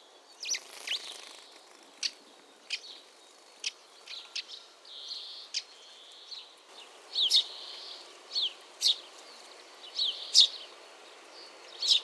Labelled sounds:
Eurasian Tree Sparrow (Passer montanus)